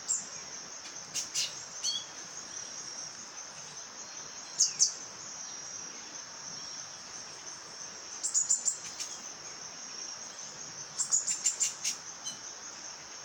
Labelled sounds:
Red-crowned Ant Tanager (Habia rubica)
- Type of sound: call